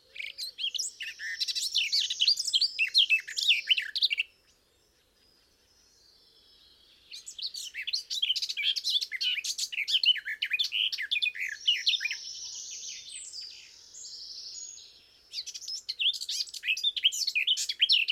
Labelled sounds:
Garden Warbler (Sylvia borin)
- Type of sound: song